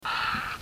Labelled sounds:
Little Egret (Egretta garzetta)
- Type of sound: call
- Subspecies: garzetta
- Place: Le Teich, Gironde, Aquitaine, France
- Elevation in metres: 0
- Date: 2013-09-19 12:00
- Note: Bird foraging in shallow water, and then, flying away to a perch, while calling, only once. Aquatic vegetation in a delta